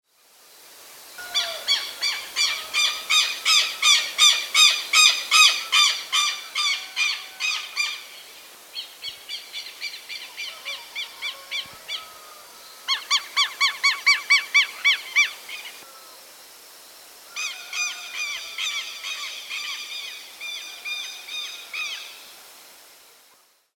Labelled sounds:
Southern Lapwing (Vanellus chilensis)
- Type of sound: song
- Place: Acambuco, Tartagal, Salta, Argentina
- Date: 2005-05-10